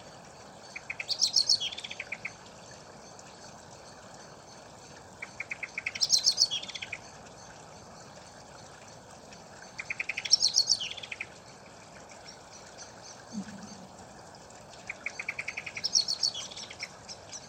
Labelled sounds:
Common Blackbird (Turdus merula)
- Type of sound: alarm call